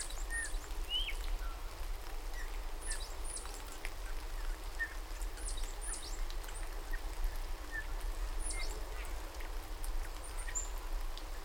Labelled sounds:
Eurasian Bullfinch (Pyrrhula pyrrhula)
- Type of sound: song